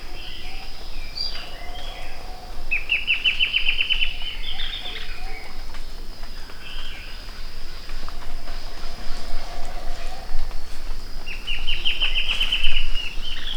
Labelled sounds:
Dusky Antbird (Cercomacroides tyrannina)
- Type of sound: song